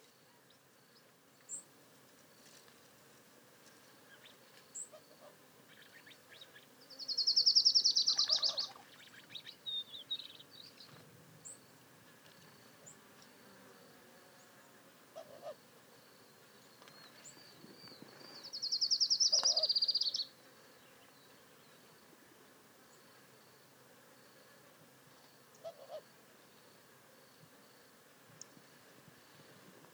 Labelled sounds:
White-winged Dove (Zenaida asiatica)